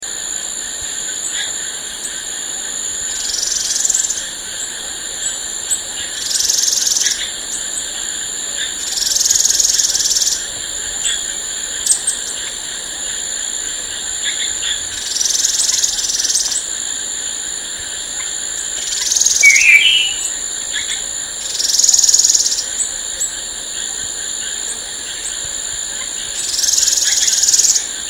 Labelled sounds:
Luzon Striped Babbler (Zosterornis striatus)
- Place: Hamut, Baliuag, Sierra Madre Mountains, Luzon, Philippines
- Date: 2009-05-15 17:00
- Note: alarm type of call